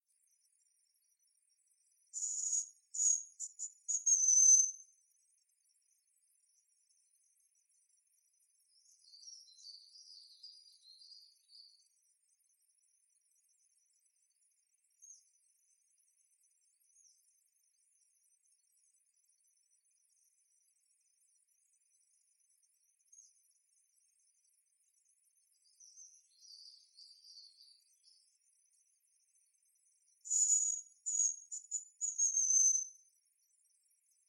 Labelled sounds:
Hazel Grouse (Tetrastes bonasia)
- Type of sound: song
- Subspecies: styriacus
- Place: Habkern BE, Switzerland
- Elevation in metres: 1500
- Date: 2013-04-15 08:00
- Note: filtered, playback of its own song, same as XC129584